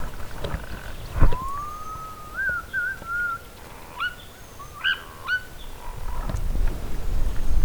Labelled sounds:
Madagascar Green Pigeon (Treron australis)
- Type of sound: song
- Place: Northeast Montagne des Français, Madagascar
- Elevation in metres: 140
- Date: 2021-06-21 10:40